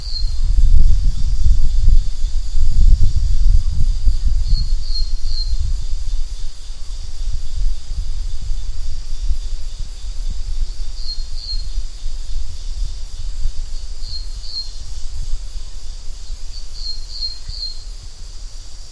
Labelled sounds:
Javan Bush Warbler (Locustella montis)
- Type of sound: song
- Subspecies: timorensis
- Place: Subo, Apui, Alor, Indonesia
- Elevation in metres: 1100
- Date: 2014-04-06 15:19
- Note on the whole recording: Birds on Alor may represent an undescribed subspecies, no specimen are available